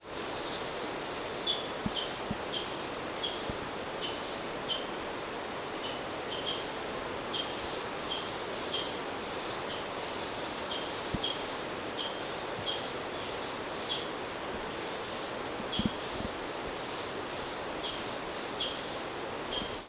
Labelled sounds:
Javan Tesia (Tesia superciliaris)
- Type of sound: alarm call, call
- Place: Gede Pangrango National Park, West Java Province, Java, Indonesia
- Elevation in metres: 1700
- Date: 2015-03-01 11:30